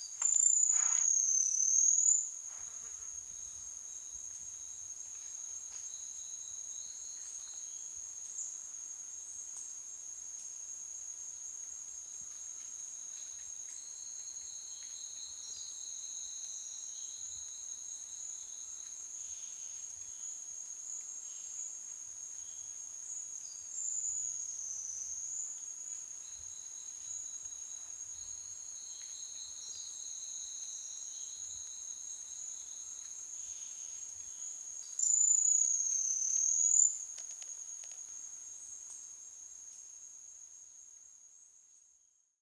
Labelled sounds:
Golden-crowned Spadebill (Platyrinchus coronatus)
- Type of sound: song